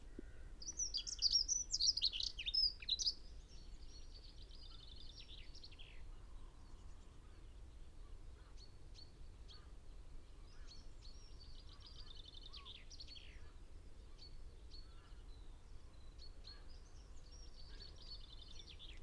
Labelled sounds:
Dunnock (Prunella modularis)
- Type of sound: song
- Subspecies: occidentalis
- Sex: male
- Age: adult
- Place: Ryedale District, (near Helperthorpe), North Yorkshire, England, United Kingdom
- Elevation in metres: 80
- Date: 2021-03-17 07:07